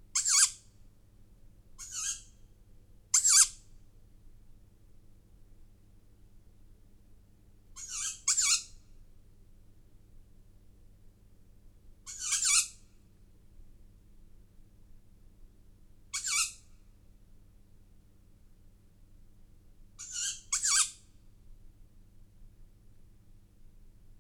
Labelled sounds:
Tawny Owl (Strix aluco)
- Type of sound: call